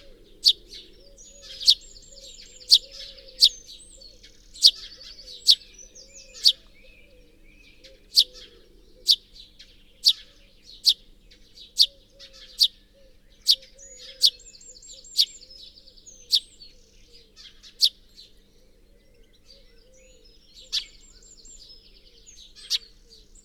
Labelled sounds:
Eurasian Tree Sparrow (Passer montanus)
- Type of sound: call